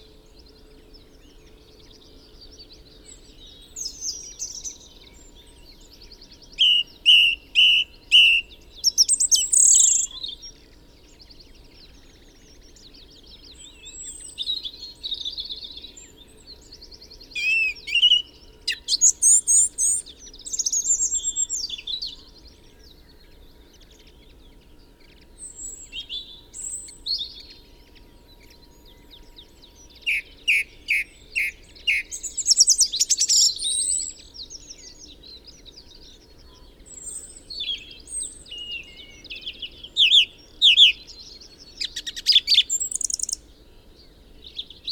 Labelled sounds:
Song Thrush (Turdus philomelos)
- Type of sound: song